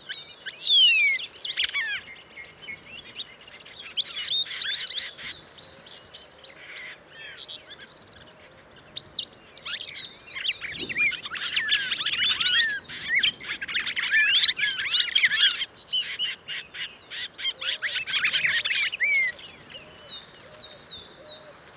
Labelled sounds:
Red-crested Cardinal (Paroaria coronata)